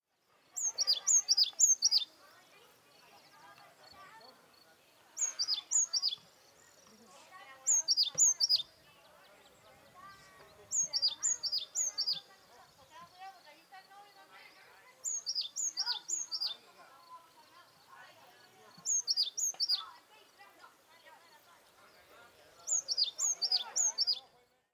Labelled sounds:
African Blue Tit (Cyanistes teneriffae)
- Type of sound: song
- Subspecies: hedwigae
- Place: Comarca Centro (near Tejeda), Las Palmas, Canarias, Spain
- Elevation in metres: 900
- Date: 2016-04-16 13:30